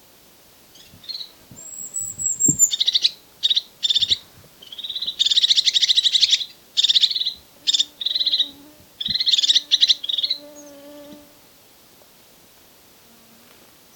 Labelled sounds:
European Crested Tit (Lophophanes cristatus)
- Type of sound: call